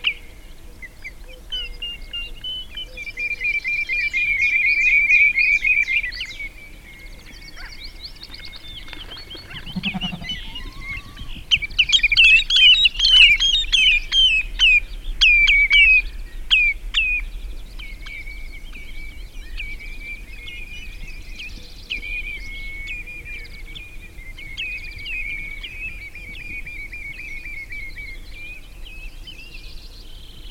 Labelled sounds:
Common Redshank (Tringa totanus)